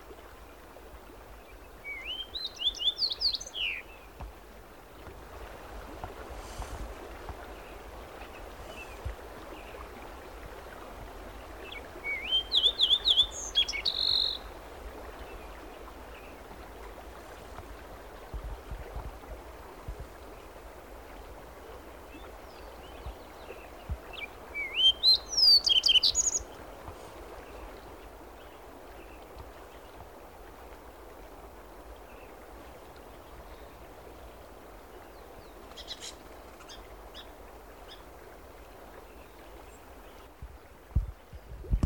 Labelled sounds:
Song Sparrow (Melospiza melodia)